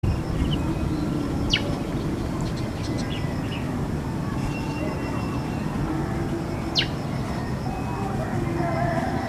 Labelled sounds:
Tawny Grassbird (Cincloramphus timoriensis)
- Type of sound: call
- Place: Puerto Galera, Oriental Mindoro, MIMAROPA, Philippines
- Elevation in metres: 340
- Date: 2016-10-16 08:00